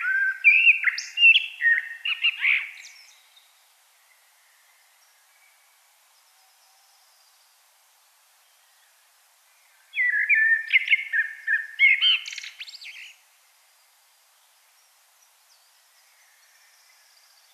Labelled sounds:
Common Blackbird (Turdus merula)
- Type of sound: song